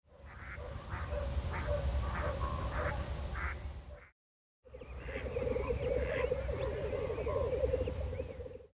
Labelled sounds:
Common Merganser (Mergus merganser)
- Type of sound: call
- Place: Sējas novads, Sēja Municipality, Latvia
- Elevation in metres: 30
- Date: 2016-04-09 06:00
- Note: Two short fragments have been put together for the sake of ID-ing. The first call/song starts 2 seconds into the recording, the second series starts with shorter introductory notes at 5.6. I captured these unfamiliar sounds during early morning arond dawn in a raised bog area with some partially open patches and with quite a lot of small lakes but mostly covered by sparse stunted Scots Pines, and sorrounded by mixed boreal forests. In a distance there are fields, homes and roads to N and NE-E